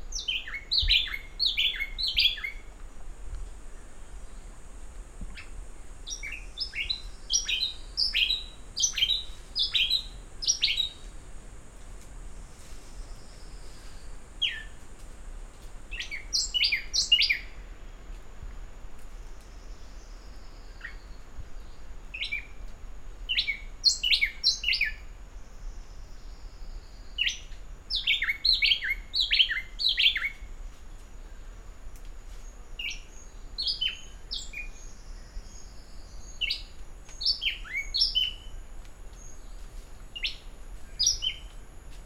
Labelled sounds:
Riverside Wren (Cantorchilus semibadius)
- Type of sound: song